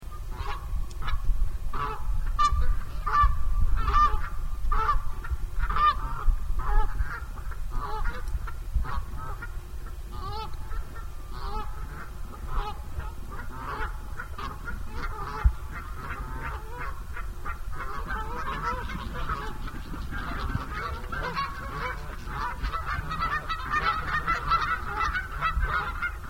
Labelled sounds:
Canada Goose (Branta canadensis)
- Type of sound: flight call
- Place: Cuckmere Valley south of A259, United Kingdom
- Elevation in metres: 3
- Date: 2012-02-07 11:30
- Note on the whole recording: large flock perched, then taking flight